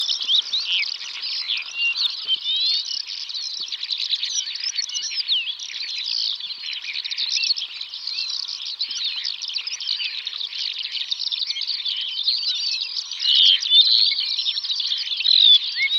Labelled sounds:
Dupont's Lark (Chersophilus duponti)
- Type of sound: song
- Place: Campo de Belchite (near Codo), Zaragoza, Aragon, Spain
- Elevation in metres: 260
- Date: 2022-05-18 06:00